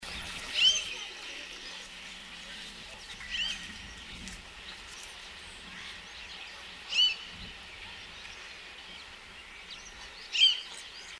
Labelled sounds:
Alexandrine Parakeet (Psittacula eupatria)
- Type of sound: call
- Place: Bardez (near Reis Magos), North Goa, Goa, India
- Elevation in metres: 40
- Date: 2016-12-18 09:00